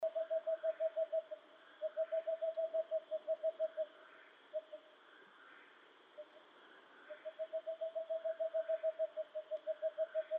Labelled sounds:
Whiskered Screech Owl (Megascops trichopsis)
- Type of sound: song
- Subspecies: aspersus
- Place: Rucker Canyon, Chiricahua Mountains, United States
- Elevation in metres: 1800
- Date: 2015-05-31 03:16
- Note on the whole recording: recording a little messy, made from inside our tent; same bird as recorded earlier in same state of excitement on the evening of 30 May; after the moon had gone down (but a large moon much of the night)